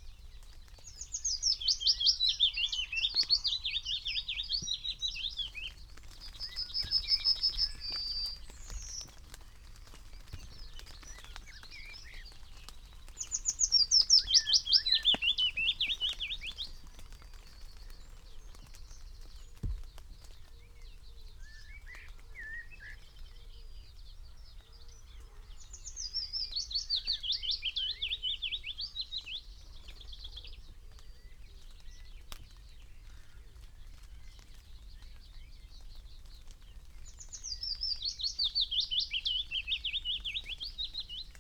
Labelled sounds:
Willow Warbler (Phylloscopus trochilus)
- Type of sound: song